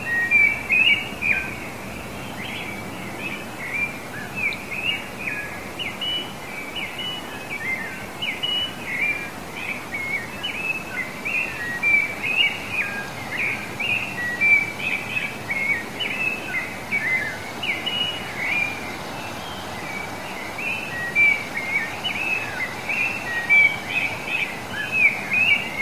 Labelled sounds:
Rufous-bellied Thrush (Turdus rufiventris)
- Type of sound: song